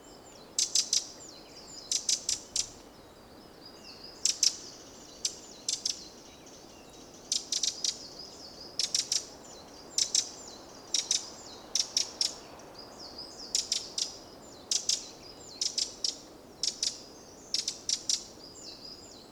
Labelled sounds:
Eurasian Wren (Troglodytes troglodytes)
- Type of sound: call